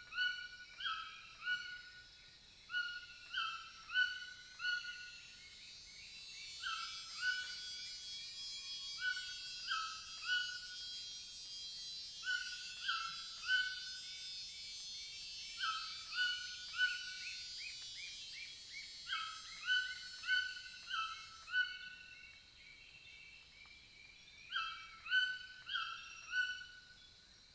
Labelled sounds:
White-throated Toucan (Ramphastos tucanus)
- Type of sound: song